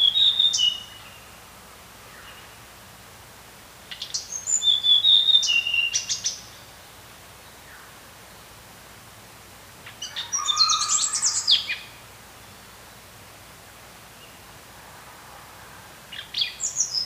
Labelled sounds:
Pale-chinned Blue Flycatcher (Cyornis poliogenys)